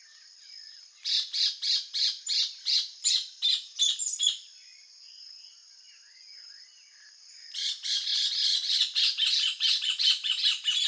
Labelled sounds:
Rufous Hornero (Furnarius rufus)